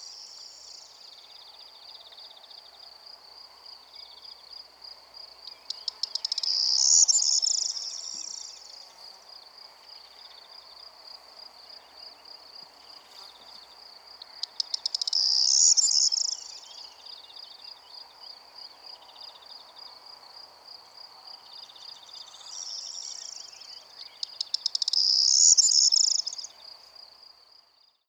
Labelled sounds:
Corn Bunting (Emberiza calandra)
- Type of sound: song